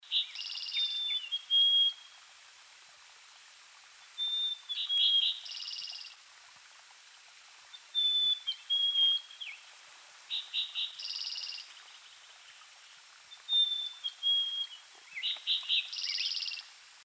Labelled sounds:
Mountain Chickadee (Poecile gambeli)
- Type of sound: song
- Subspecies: inyoensis
- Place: Hunter Mountain, Death Valley National Park, Inyo County, United States
- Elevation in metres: 2200
- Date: 1995-05-12